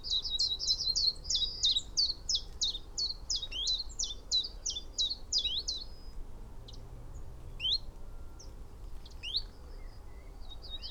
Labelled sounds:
Common Chiffchaff (Phylloscopus collybita)